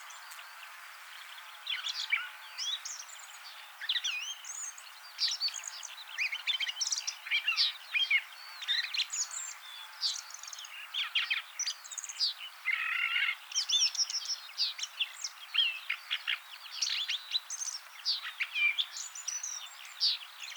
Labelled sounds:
Song Thrush (Turdus philomelos)